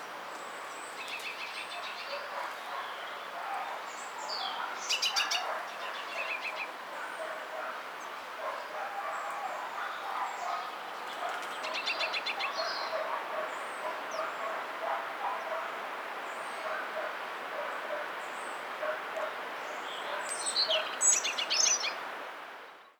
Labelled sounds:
Common Chaffinch (Fringilla coelebs)
- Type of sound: call